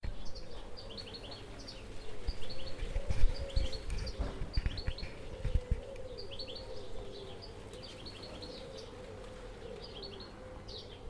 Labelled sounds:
European Goldfinch (Carduelis carduelis)
- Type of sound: song
- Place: Baix Camp (near Cambrils), Tarragona, Catalunya, Spain
- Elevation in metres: 0
- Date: 2020-05-24 09:30